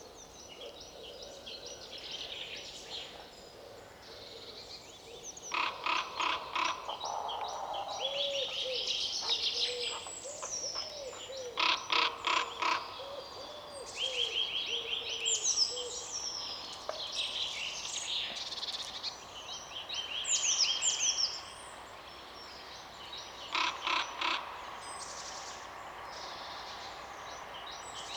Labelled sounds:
Northern Raven (Corvus corax)